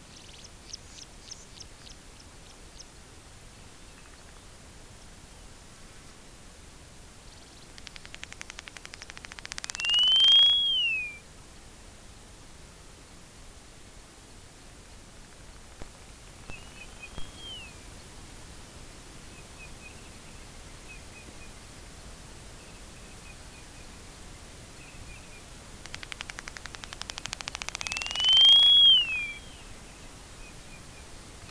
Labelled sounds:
Cape Clapper Lark (Mirafra apiata)